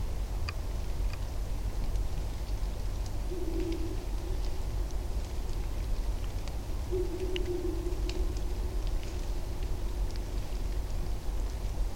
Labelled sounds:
Ural Owl (Strix uralensis)
- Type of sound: song